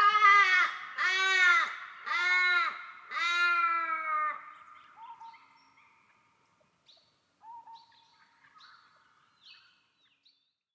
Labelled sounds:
Australian Raven (Corvus coronoides)
- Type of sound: call